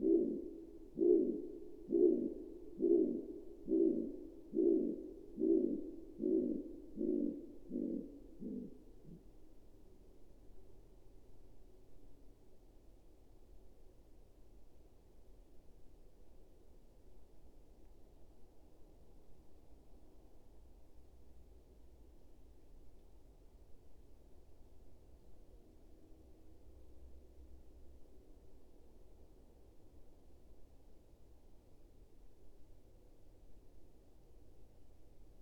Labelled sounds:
Great Grey Owl (Strix nebulosa)
- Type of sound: song